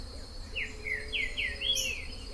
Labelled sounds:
Green-winged Saltator (Saltator similis)
- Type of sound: song
- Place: Botucatu, São Paulo, Brazil
- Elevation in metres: 850
- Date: 2018-08-23 08:30